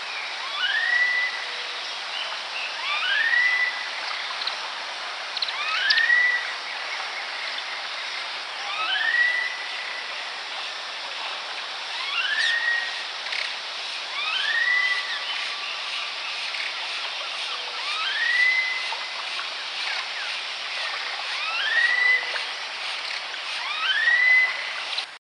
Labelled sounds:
Black-faced Cotinga (Conioptilon mcilhennyi)